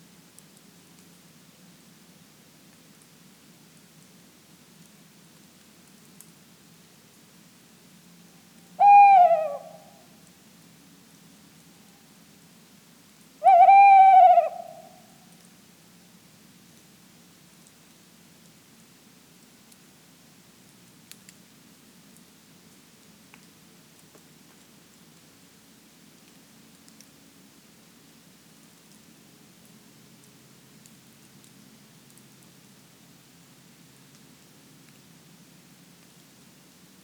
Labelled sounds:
Tawny Owl (Strix aluco)
- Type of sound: song